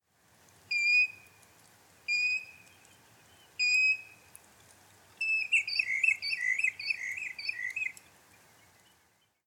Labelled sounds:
European Golden Plover (Pluvialis apricaria)
- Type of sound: call, song
- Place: Ammarnas, Swedish Lapland, Sweden
- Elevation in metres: 420
- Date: 2020-05-31 22:00